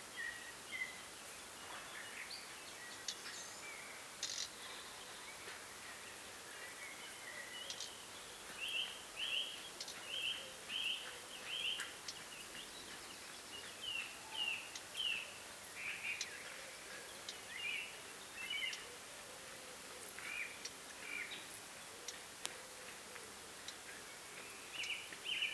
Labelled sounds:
Marsh Warbler (Acrocephalus palustris)